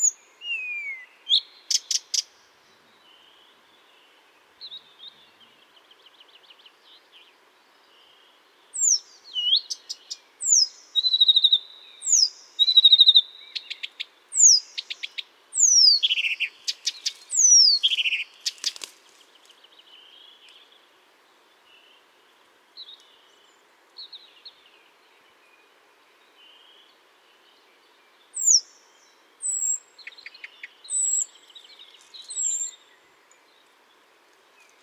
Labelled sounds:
Blyth's Reed Warbler (Acrocephalus dumetorum)
- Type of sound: song